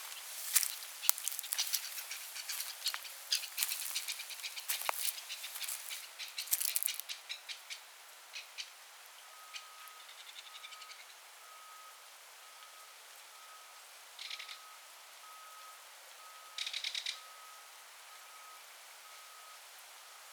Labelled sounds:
Belted Kingfisher (Megaceryle alcyon)